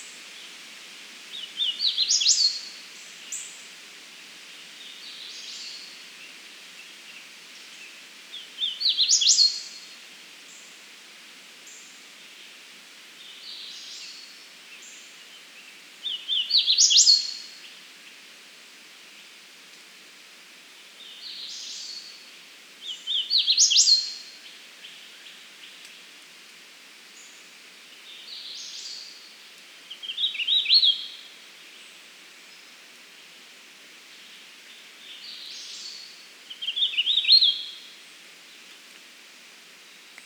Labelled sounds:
Hooded Warbler (Setophaga citrina)
- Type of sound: song